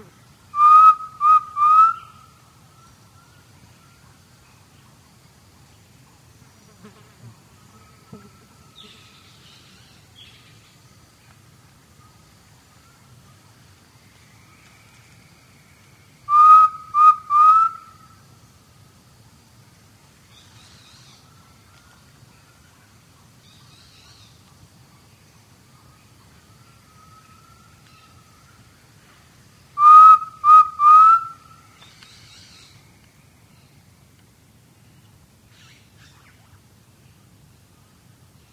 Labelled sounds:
Undulated Tinamou (Crypturellus undulatus)
- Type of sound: Song